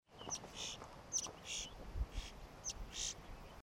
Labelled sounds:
Streaked Laughingthrush (Trochalopteron lineatum)
- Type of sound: call, song
- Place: Chaafi, Nainital, Uttarakhand, India
- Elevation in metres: 1300
- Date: 2017-11-25 07:51